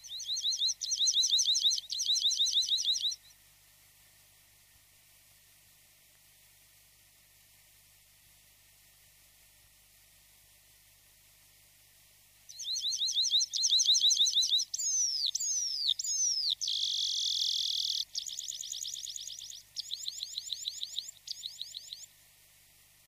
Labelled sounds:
Red-throated Pipit (Anthus cervinus)
- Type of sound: song